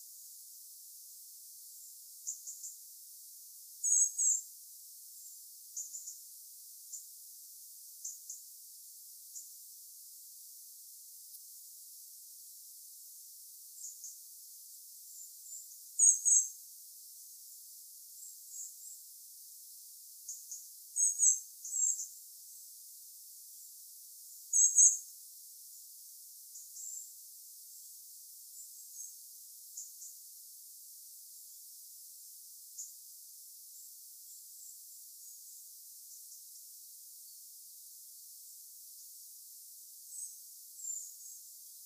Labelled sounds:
Hawfinch (Coccothraustes coccothraustes)